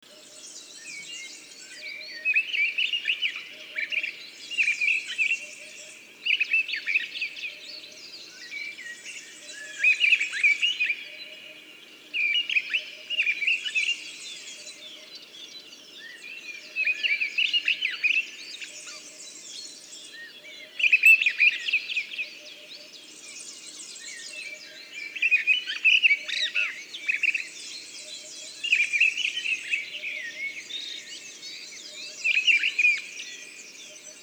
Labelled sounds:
Mistle Thrush (Turdus viscivorus)
- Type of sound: song
- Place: Yaylaalan, Manavgat, Antalya Province, Turkey
- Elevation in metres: 120
- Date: 2000-05-14 09:30